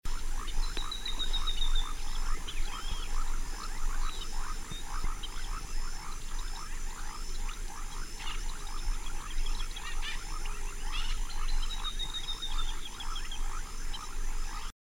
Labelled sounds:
Grey-breasted Crake (Laterallus exilis)
- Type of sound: call
- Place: Garimpinho, Araguaína, TO, Brazil
- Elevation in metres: 190
- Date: 2013-12-01 17:30